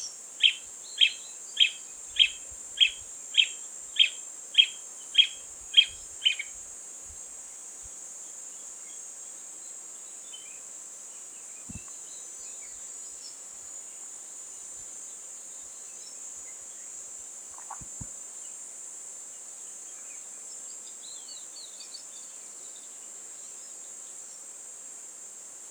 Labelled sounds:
Lesser Honeyguide (Indicator minor)
- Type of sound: call